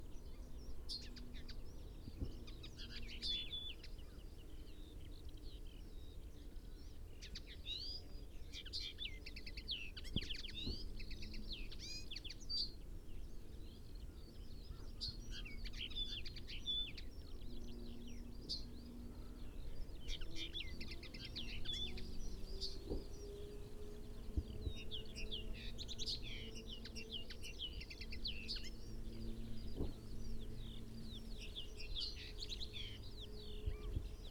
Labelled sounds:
Common Linnet (Linaria cannabina)
- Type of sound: song
- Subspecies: cannabina
- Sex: male
- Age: adult
- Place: Ryedale District, (near Helperthorpe), North Yorkshire, England, United Kingdom
- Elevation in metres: 80
- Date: 2021-04-04 08:11